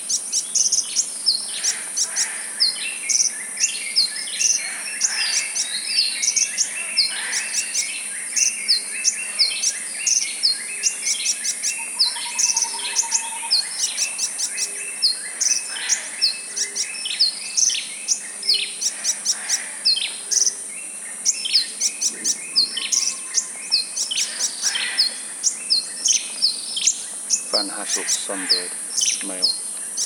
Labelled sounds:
Van Hasselt's Sunbird (Leptocoma brasiliana)
- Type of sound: song